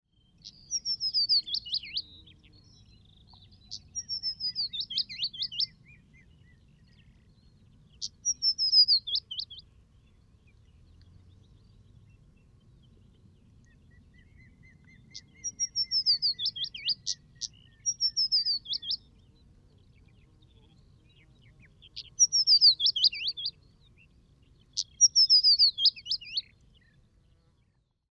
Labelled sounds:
European Stonechat (Saxicola rubicola)
- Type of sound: song
- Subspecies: rubicola
- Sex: male
- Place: Tadten, Neusiedl am See, Burgenland, Austria
- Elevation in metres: 110
- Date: 2019-03-21 10:00
- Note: Probable mimicry; not unlike Willow Warbler (Phylloscopus trochilus). Song type continued for several minutes